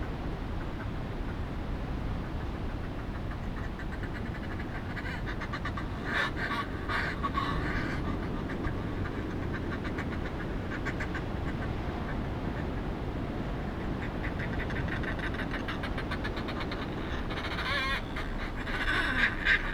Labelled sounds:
Northern Fulmar (Fulmarus glacialis)
- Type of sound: call